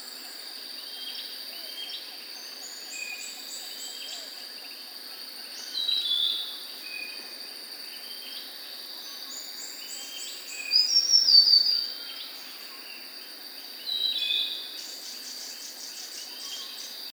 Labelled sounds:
Bornean Black-capped Babbler (Pellorneum capistratoides)
- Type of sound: song